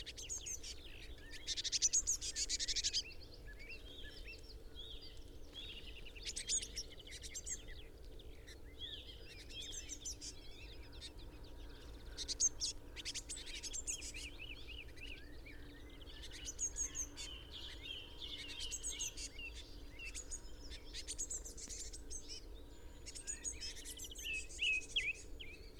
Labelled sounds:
Eurasian Blue Tit (Cyanistes caeruleus)
- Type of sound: call
- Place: Ryedale District (near Helperthorpe), North Yorkshire, England, United Kingdom
- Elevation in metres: 80
- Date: 2016-07-06 05:54